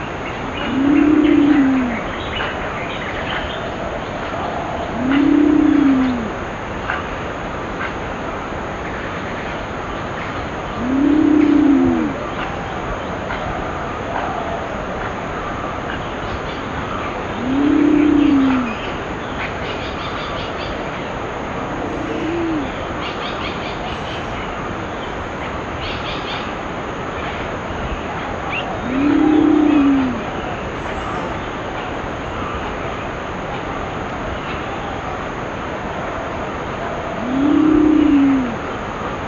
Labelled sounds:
Green Imperial Pigeon (Ducula aenea)
- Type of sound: song
- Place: Sinharaja, Sri Lanka
- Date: 2022-03-04 08:44